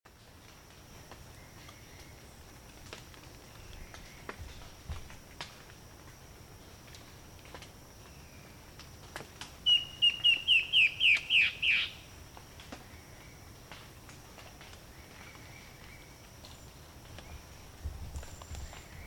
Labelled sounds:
Guianan Warbling Antbird (Hypocnemis cantator)